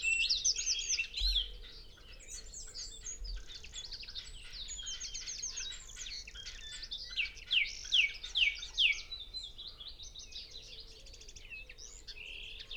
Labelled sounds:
Song Thrush (Turdus philomelos)
- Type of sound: song